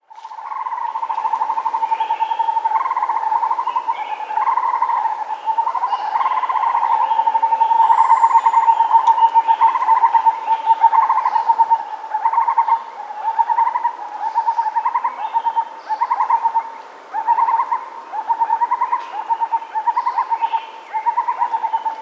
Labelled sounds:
Lineated Barbet (Psilopogon lineatus)
- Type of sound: duet, song
- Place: Ancient City, Wiang Kaen District, Chiang Rai, Thailand
- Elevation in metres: 400
- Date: 2022-12-25 14:04